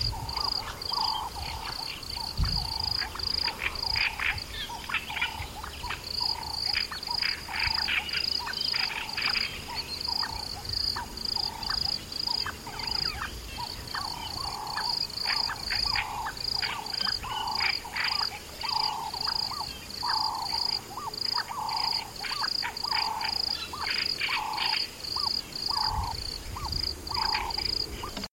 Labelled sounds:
Great Reed Warbler (Acrocephalus arundinaceus)
- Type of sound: song